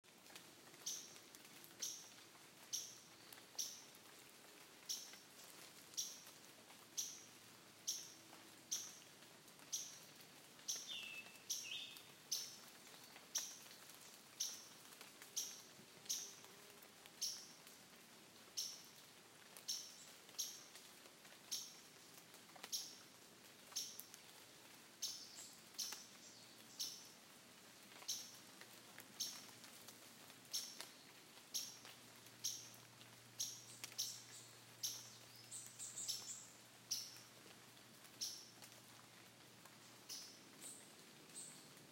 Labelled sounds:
Rufous-breasted Leaftosser (Sclerurus scansor)
- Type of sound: call
- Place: Juquitiba, Juquitiba, São Paulo, Brazil
- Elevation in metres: 750
- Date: 2018-04-29 06:00